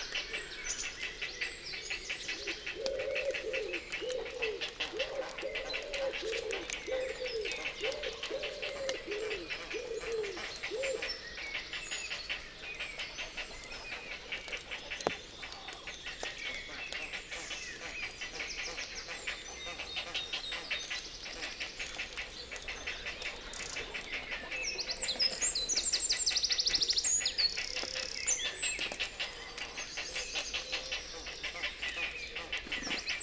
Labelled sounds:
Grey Heron (Ardea cinerea)